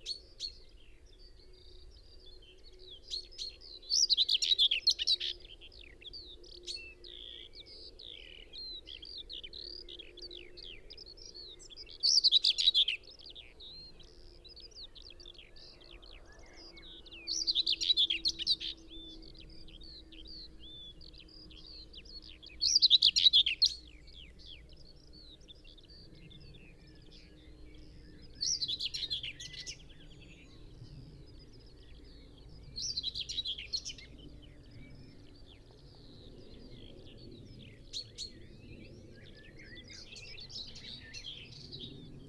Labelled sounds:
Common Whitethroat (Curruca communis)
- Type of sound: song